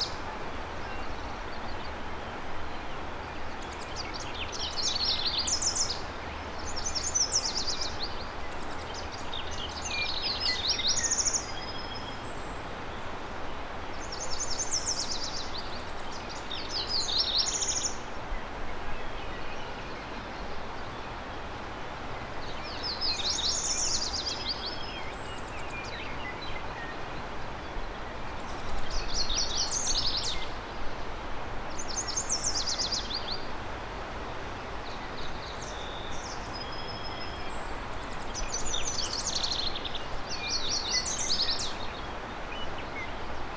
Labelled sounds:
American Yellow Warbler (Setophaga aestiva)
- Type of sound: song